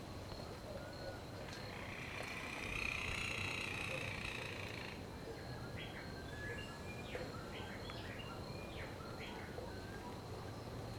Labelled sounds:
Golden-olive Woodpecker (Colaptes rubiginosus)
- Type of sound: call
- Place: Reserva La Montaña Aula Manzanillo, Colombia
- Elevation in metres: 2100
- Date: 2017-09-19 08:30